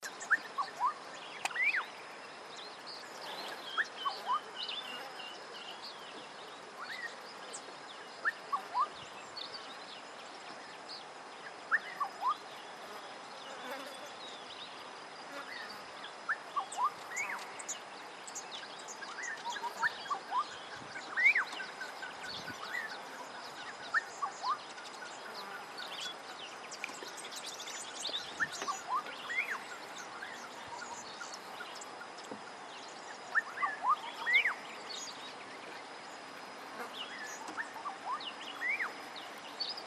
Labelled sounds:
Black-headed Oriole (Oriolus larvatus)
- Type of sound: call
- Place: Grahamstown, Western District, Eastern Cape, South Africa
- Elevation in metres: 460
- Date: 2017-01-27 07:30
- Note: A bird heard calling in trees along a river across from a maize land in summer